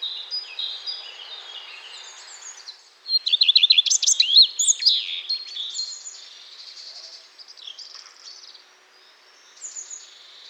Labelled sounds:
Common Redstart (Phoenicurus phoenicurus)
- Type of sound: song